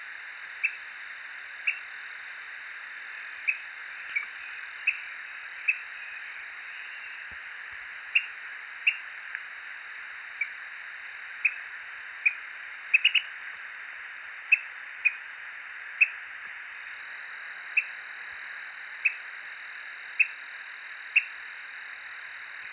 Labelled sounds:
Ash-throated Flycatcher (Myiarchus cinerascens)
- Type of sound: call
- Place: Boy Scout Road, Jeff Davis County, Texas, United States
- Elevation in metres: 1300
- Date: 2015-07-08 19:58
- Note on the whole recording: high pass and low pass filtered to remove distracting ambient noise